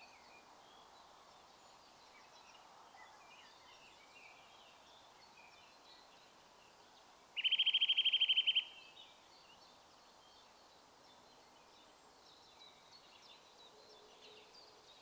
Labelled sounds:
Eurasian Nuthatch (Sitta europaea)